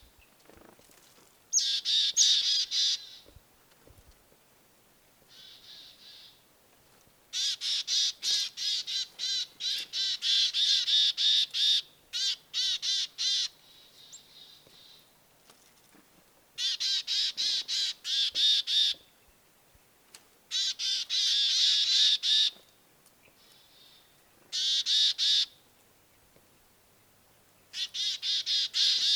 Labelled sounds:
Mountain Chickadee (Poecile gambeli)
- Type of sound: call